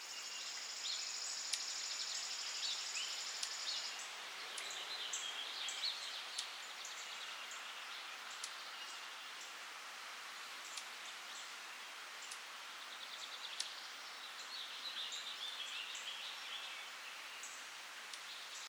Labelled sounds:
Black-throated Blue Warbler (Setophaga caerulescens)